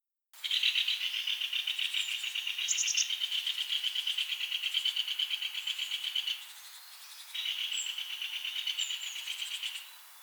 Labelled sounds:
Middle Spotted Woodpecker (Dendrocoptes medius)
- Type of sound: alarm call, call
- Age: adult
- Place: NSG Seeholz (near Dießen am Ammersee), Landsberg/L., Oberbayern, Bayern, Germany
- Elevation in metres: 550
- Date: 2022-02-14 09:55
- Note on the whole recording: I heard Great Spotted Woodpecker call similar excited fast series of "kecker"-elements - but here every serie begins with some higher pitched elements, like the usual slower "kecker" series of the Middle Spotted Woodpecker. Song of D.m from this day: XC702959